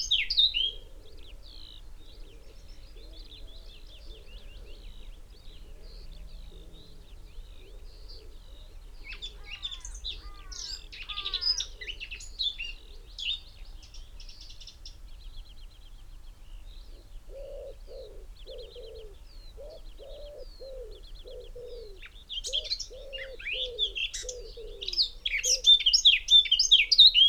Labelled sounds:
Eurasian Blackcap (Sylvia atricapilla)
- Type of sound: song